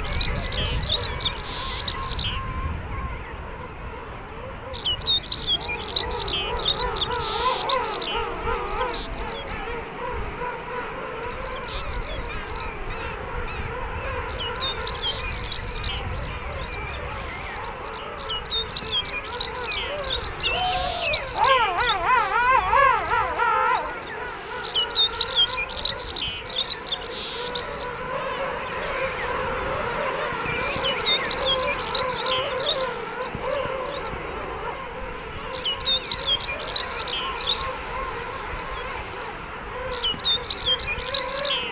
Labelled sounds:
South Georgia Pipit (Anthus antarcticus)
- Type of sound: song